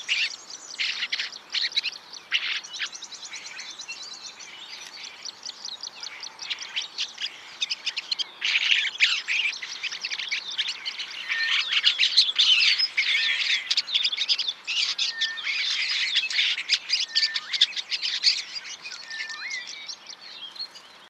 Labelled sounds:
Cape Sugarbird (Promerops cafer)
- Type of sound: song